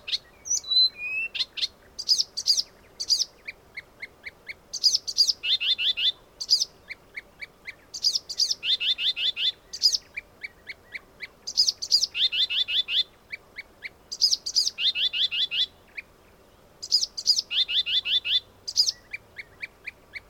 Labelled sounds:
Blyth's Reed Warbler (Acrocephalus dumetorum)
- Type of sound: song